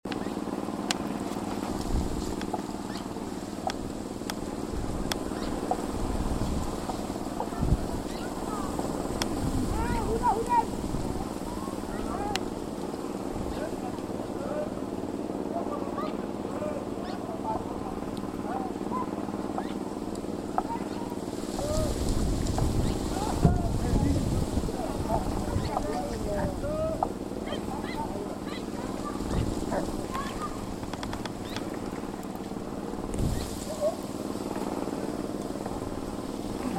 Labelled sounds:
Egyptian Plover (Pluvianus aegyptius)
- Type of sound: call
- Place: Sapeliga, White Volta, Upper East, Ghana
- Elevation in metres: 180
- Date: 2015-04-03 09:00